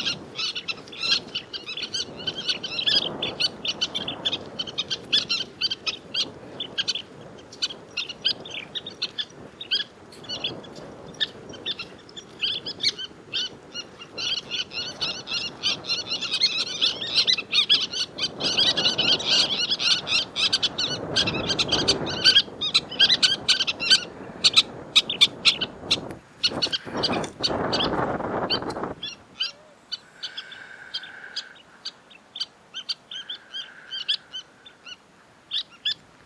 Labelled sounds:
Yellow-billed Tern (Sternula superciliaris)